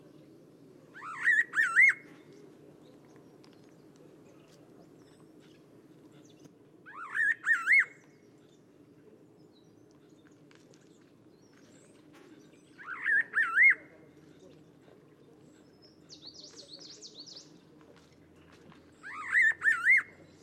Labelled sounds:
Silver-eared Laughingthrush (Trochalopteron melanostigma)
- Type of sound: call
- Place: Doi Inthanon National Park, Chiang Mai, Thailand
- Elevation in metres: 1600
- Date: 2015-02-21 15:30